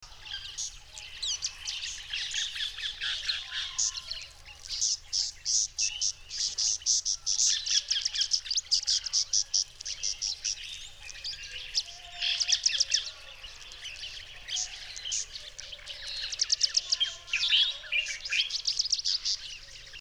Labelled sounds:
Tawny-flanked Prinia (Prinia subflava)
- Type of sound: call
- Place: Foundiougne, Fatick, Senegal
- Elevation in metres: 0
- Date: 2007-02-03 07:30